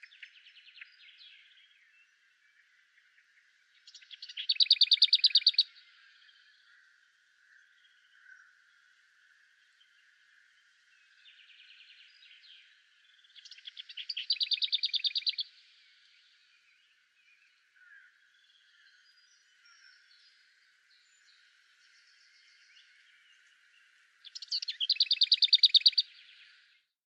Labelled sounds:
Lesser Whitethroat (Curruca curruca)